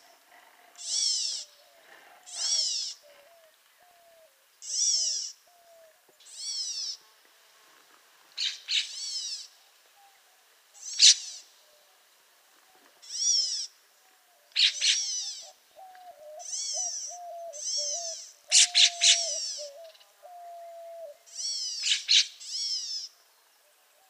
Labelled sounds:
California Gnatcatcher (Polioptila californica)
- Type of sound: call